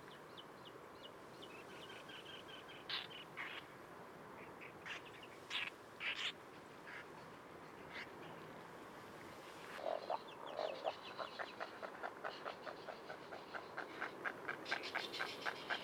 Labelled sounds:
Dimorphic Egret (Egretta dimorpha)
- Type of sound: call